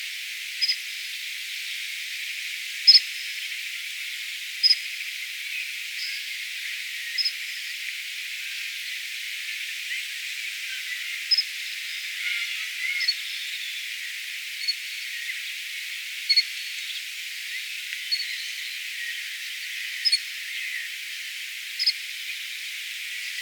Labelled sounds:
Dunnock (Prunella modularis)
- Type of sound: begging call, call
- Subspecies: modularis
- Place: Belgium Reserve Naturell Haut-Geer, Liege, Walloon Region, Belgium
- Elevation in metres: 120
- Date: 2013-06-12 17:38